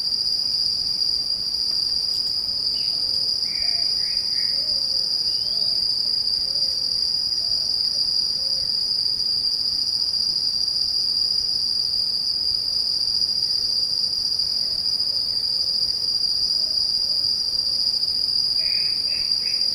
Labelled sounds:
Tataupa Tinamou (Crypturellus tataupa)